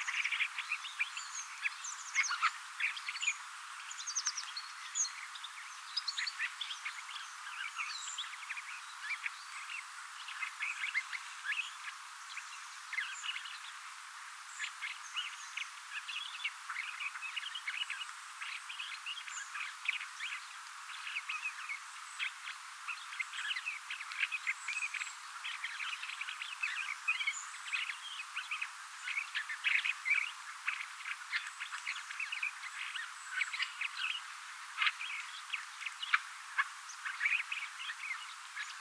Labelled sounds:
Fieldfare (Turdus pilaris)